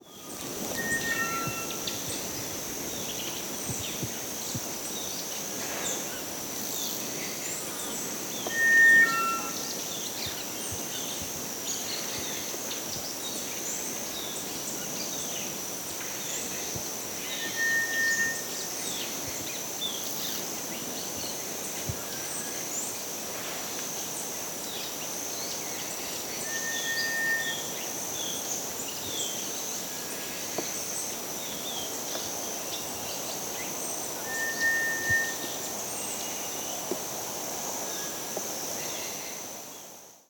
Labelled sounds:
Cinereous Tinamou (Crypturellus cinereus)
- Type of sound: aberrant, song
- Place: Roura, Beauséjour, French Guiana
- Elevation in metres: 110
- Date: 2022-12-23 08:30